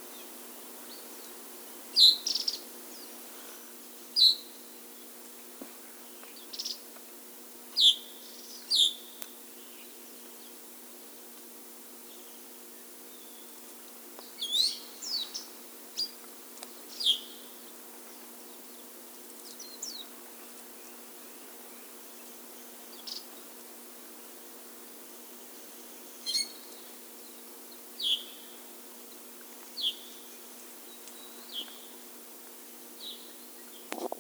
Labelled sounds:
Iiwi (Drepanis coccinea)
- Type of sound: call
- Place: Alaka'i Swamp trail, Kaua'i, Hawaii, United States
- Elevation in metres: 1230
- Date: 2000-12-27 08:40
- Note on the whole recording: Natural calls of adult before flying downslope